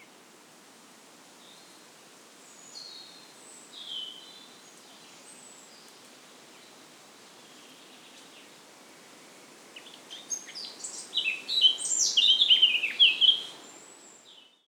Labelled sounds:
Eurasian Blackcap (Sylvia atricapilla)
- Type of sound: song